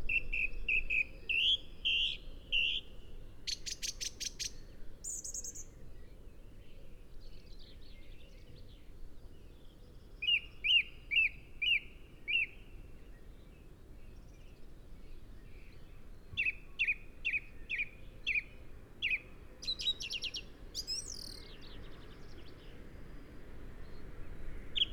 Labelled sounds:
Song Thrush (Turdus philomelos)
- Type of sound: song